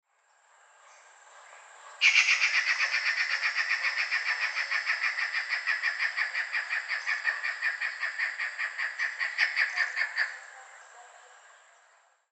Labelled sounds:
Stork-billed Kingfisher (Pelargopsis capensis)
- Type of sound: call
- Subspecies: innominata
- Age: adult
- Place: Rainforest Discovery Centre, Sabah, Malaysia
- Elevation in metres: 50
- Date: 2023-07-01 16:30